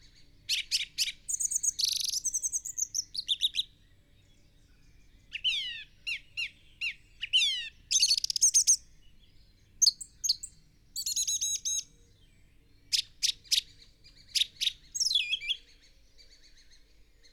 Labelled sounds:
Song Thrush (Turdus philomelos)
- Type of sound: song